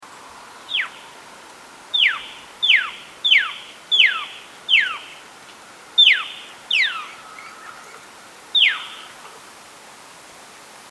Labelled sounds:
White-tailed Shrike-Tyrant (Agriornis albicauda)
- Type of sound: call
- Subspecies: pollens
- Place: Cerro Acanama, Loja, Ecuador
- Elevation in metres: 3300
- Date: 2018-04-05